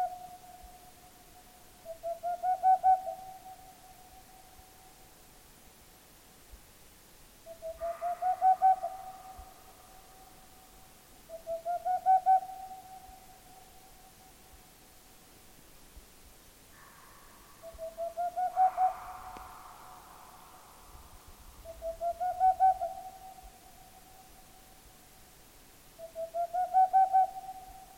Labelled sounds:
Boreal Owl (Aegolius funereus)
- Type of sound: song